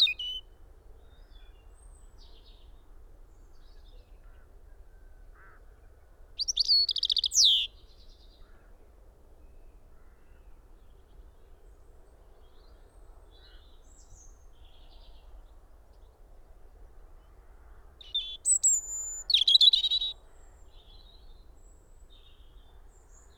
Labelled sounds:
European Robin (Erithacus rubecula)
- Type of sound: song